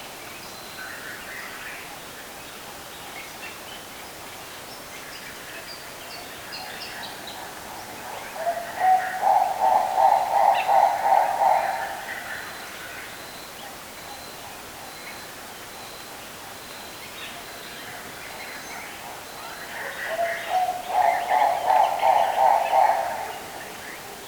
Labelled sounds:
Livingstone's Turaco (Tauraco livingstonii)
- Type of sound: song